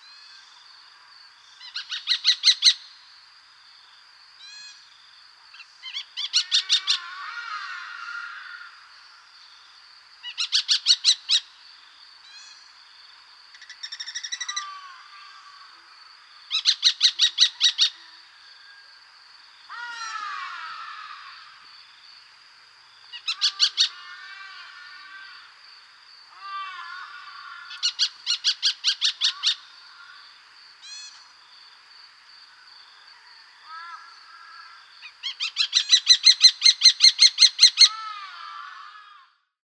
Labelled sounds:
Common Kestrel (Falco tinnunculus)